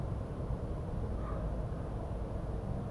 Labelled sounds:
Eurasian Bittern (Botaurus stellaris)
- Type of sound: nocturnal flight call
- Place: Bodegraven, Bodegraven-Reeuwijk, Zuid-Holland, Netherlands
- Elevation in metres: 0
- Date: 2020-12-10 3:16